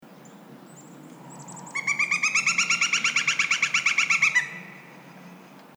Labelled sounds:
Pileated Woodpecker (Dryocopus pileatus)
- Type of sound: call
- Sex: male
- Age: adult
- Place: Beaver Brook Great Meadow, Hollis, Hillsborough County, New Hampshire, United States
- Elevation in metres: 60
- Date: 2020-02-05 10:00